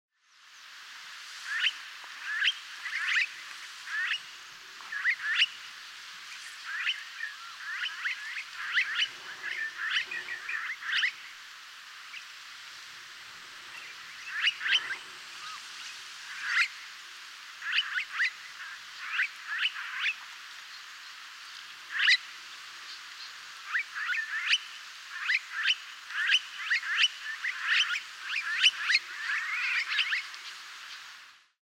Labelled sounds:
Wattled Starling (Creatophora cinerea)
- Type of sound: call
- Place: Bilen Lodge area, Ethiopia
- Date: 2015-12-06 15:00